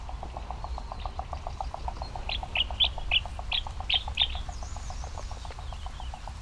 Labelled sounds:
Common Bulbul (Pycnonotus barbatus)
- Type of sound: song
- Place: Massa, Chtouka Ait Baha Province, Souss-Massa, Morocco
- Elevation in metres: 0
- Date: 2024-03-03 13:30
- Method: in the hand